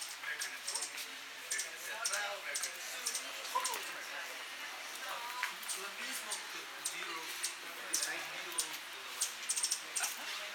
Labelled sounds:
White-eared Hummingbird (Basilinna leucotis)
- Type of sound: flight call
- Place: San Cristóbal de las Casas, Chiapas, Mexico
- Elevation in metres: 2100
- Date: 2017-10-23 11:30